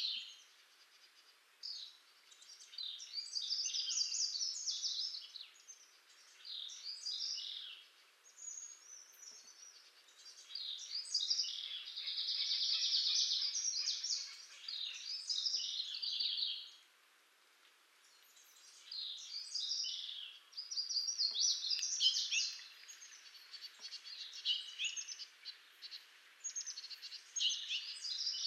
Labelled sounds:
Red-faced Warbler (Cardellina rubrifrons)
- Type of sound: song